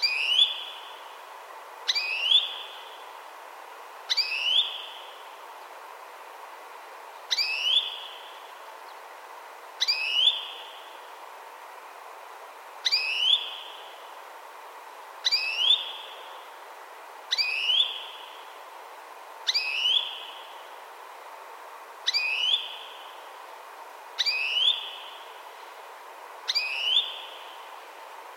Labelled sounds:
European Greenfinch (Chloris chloris)
- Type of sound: call